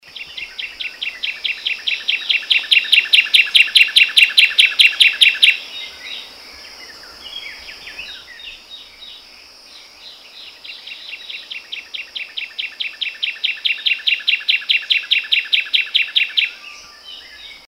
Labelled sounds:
Bangwa Forest Warbler (Bradypterus bangwaensis)
- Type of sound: song
- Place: Mount Oku, Bamenda Highlands, Cameroon
- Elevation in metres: 2250
- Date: 2012-04-05
- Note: Changed to this song after playback of XC98958. Singing from dense undergrowth